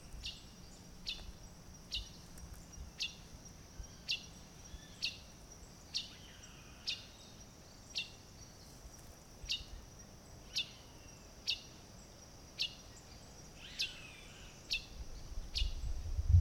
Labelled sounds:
Red Tanager (Piranga flava)
- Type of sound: song
- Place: Ubajay, Colón Department, Entre Ríos Province, Argentina
- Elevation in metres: 20
- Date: 2024-04-23 11:00